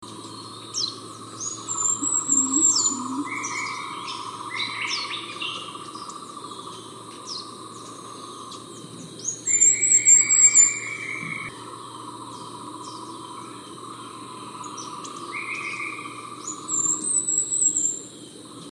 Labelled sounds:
Sunda Warbler (Phylloscopus grammiceps)
- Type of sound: song
- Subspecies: grammiceps
- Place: Bali Botanical Gardens, Candikuning, Bali, Indonesia
- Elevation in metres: 1300
- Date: 2009-08-04
- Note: Bird singing in lower mid strata of dense secondary forest. Recording equipment: Telinga Pro 7 Stereo Dat mic, Tascam HD P2